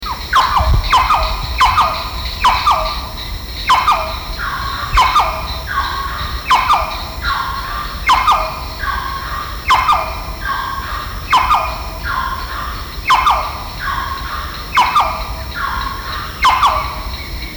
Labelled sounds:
Manus Friarbird (Philemon albitorques)
- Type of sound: song
- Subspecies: albitorques
- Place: Manus Island, Papua New Guinea
- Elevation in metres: 70